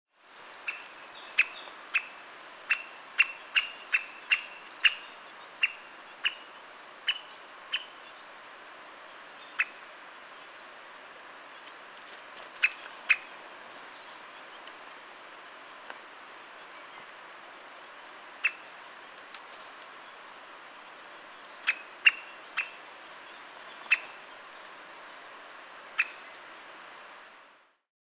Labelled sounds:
Himalayan Woodpecker (Dendrocopos himalayensis)